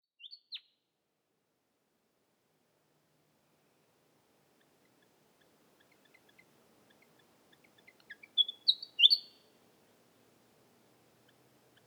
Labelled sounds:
Willie Wagtail (Rhipidura leucophrys)
- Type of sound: song
- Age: adult
- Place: Docker St/Swan St (near Wangaratta), Wangaratta Rural City, Victoria, Australia
- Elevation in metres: 150
- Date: 2022-12-10 00:20
- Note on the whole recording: Sound normalised to -23 LUFS, short fade in/out added , recorded with HPF at 200hz . Spec was singing in a mid sized, thickly foliated tree on rural street close to One Mile Creek